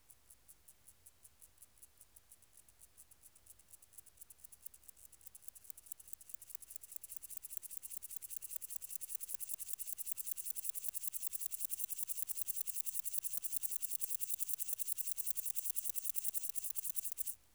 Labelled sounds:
Chorthippus apricarius
- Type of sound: courtship song